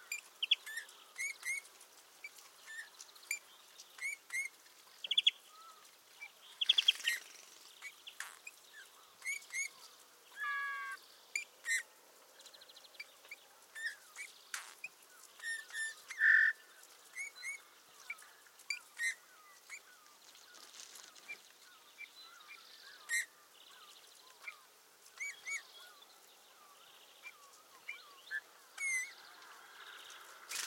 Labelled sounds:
Eurasian Bullfinch (Pyrrhula pyrrhula)
- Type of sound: song